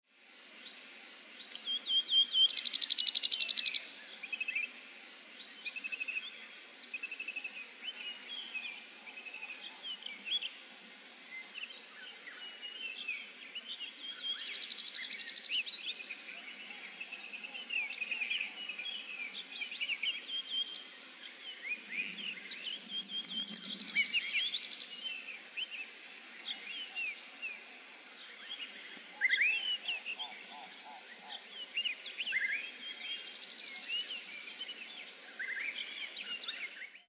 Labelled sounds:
Cinnamon Bracken Warbler (Bradypterus cinnamomeus)
- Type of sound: song
- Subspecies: nyassae
- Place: Luwalo-area, Ndundulu forest, Udzungwa Mts., Tanzania
- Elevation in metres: 1850
- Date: 2011-10-29 16:19
- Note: Bird unseen, singing from a large grassy clearing bordered by highland forest